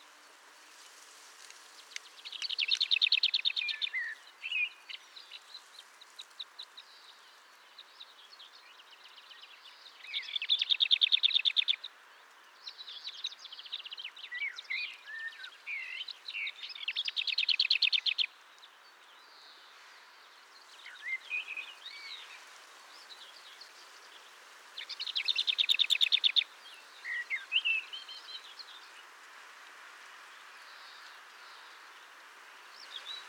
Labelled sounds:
Lesser Whitethroat (Curruca curruca)
- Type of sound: song